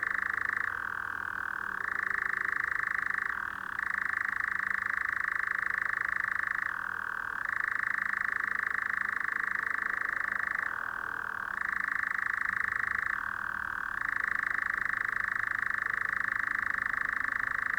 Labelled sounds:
European Nightjar (Caprimulgus europaeus)